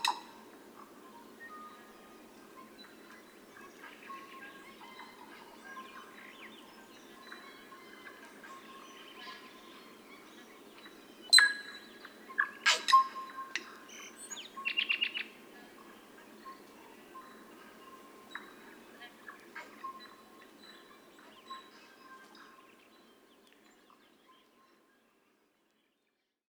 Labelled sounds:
Tui (Prosthemadera novaeseelandiae)
- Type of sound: song